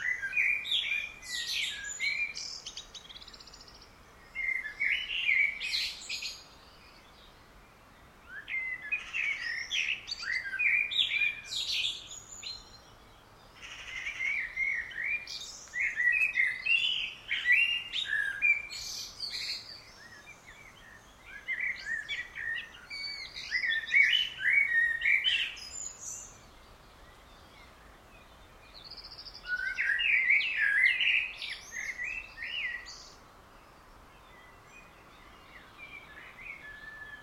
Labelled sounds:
Common Blackbird (Turdus merula)
- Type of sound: song